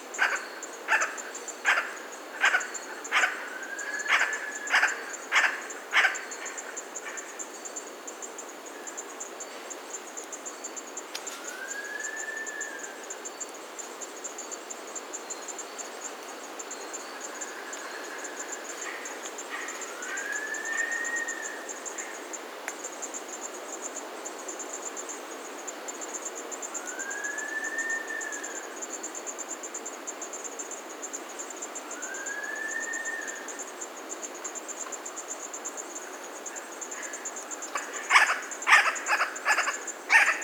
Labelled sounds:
Green-backed Kingfisher (Actenoides monachus)